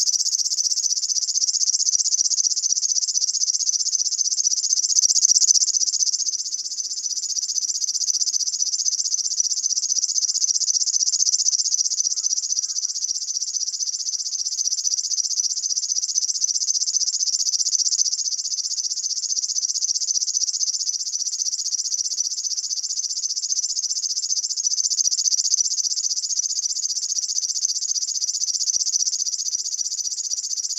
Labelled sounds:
River Warbler (Locustella fluviatilis)
- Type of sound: song